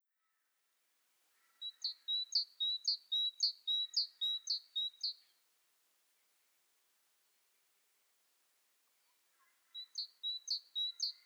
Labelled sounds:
Great Tit (Parus major)
- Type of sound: song
- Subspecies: major
- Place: Väänikvere, Tartu, Tartu maakond, Estonia
- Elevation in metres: 60
- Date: 2020-03-31 08:30